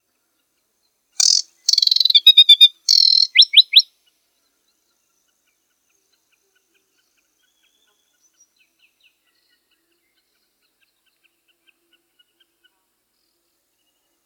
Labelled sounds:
Aquatic Warbler (Acrocephalus paludicola)
- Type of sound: song
- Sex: male
- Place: Gmina Goniądz, Mońki County, Podlaskie Voivodeship, Poland
- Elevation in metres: 110
- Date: 2019-06-10 22:15